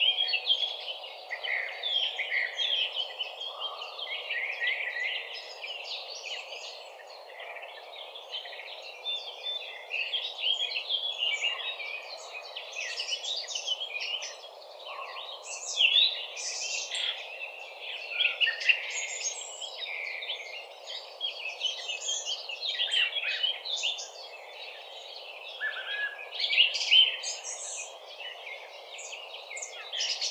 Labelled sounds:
Song Thrush (Turdus philomelos)
- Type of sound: song